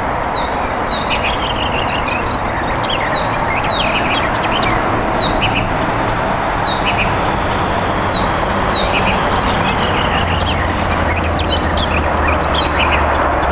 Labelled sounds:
Blyth's Reed Warbler (Acrocephalus dumetorum)
- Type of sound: song